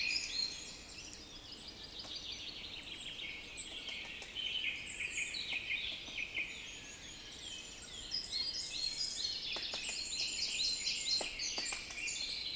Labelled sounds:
Great Spotted Woodpecker (Dendrocopos major)